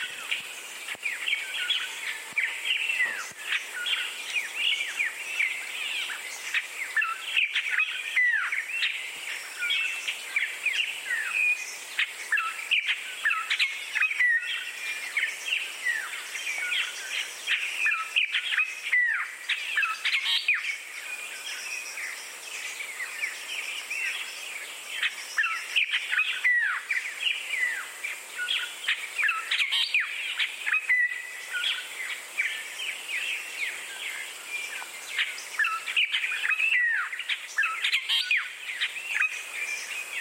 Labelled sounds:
Greater Blue-eared Starling (Lamprotornis chalybaeus)
- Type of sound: song